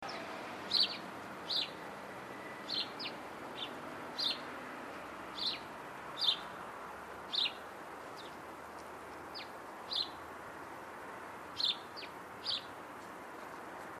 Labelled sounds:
House Sparrow (Passer domesticus)
- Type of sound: call
- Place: Whitley Bay Cemetery, Northumberland, United Kingdom
- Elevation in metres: 17
- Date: 2010-10-25 09:00